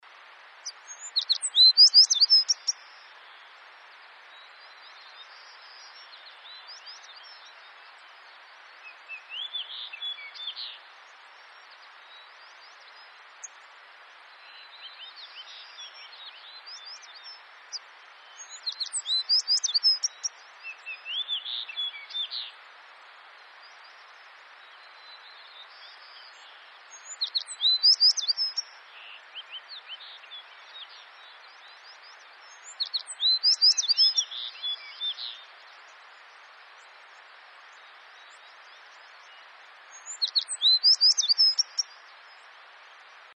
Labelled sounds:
American Tree Sparrow (Spizelloides arborea)
- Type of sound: song
- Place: Hogan Creek - Station 3, Denali National Park, AK, United States
- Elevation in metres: 888
- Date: 2012-06-02 05:47